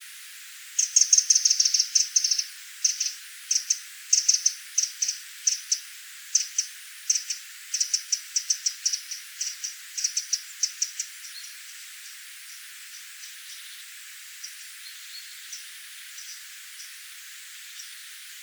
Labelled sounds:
Eurasian Wren (Troglodytes troglodytes)
- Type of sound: call
- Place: Augsburg, Siebentischwald, Siebenbrunner Quellflur (north), Germany
- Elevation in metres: 490
- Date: 2012-12-25 08:00
- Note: in mixed forest at a 'little heath under care' - sound was trapped ...habi: '7-que.North hl.aben'